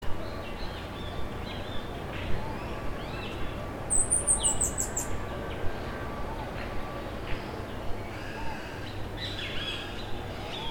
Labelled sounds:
Cinnamon Hummingbird (Amazilia rutila)
- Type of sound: song
- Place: Provincia de Guanacaste, Costa Rica
- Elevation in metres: 50
- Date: 2017-01-22 08:00